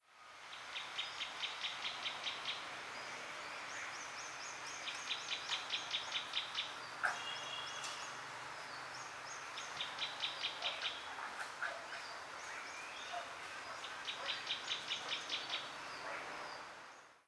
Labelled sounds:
Grey-backed Camaroptera (Camaroptera brevicaudata)
- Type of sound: song
- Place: Embu, Central, Embu County, Kenya
- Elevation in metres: 1400
- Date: 2020-02-05 06:45
- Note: In the garden of Izaak Walton hotel